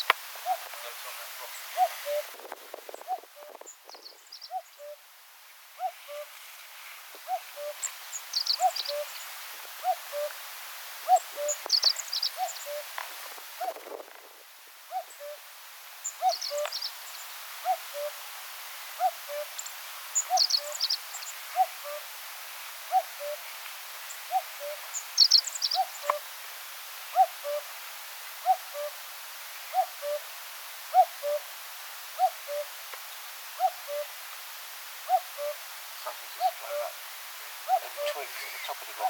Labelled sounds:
Common Cuckoo (Cuculus canorus)
- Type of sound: call